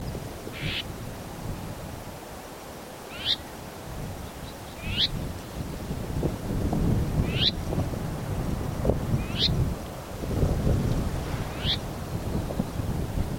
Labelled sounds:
Common Whitethroat (Curruca communis)
- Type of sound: call
- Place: De Cocksdorp, Texel, Noord-Holland, Netherlands
- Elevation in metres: 10
- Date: 2017-05-05 08:00